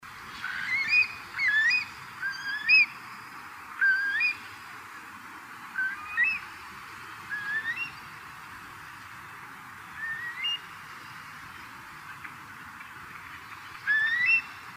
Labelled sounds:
Eurasian Curlew (Numenius arquata)
- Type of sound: call
- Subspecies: arquata
- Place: Cresswell Pond, Northumberland, United Kingdom
- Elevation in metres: 4
- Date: 2010-11-17 15:30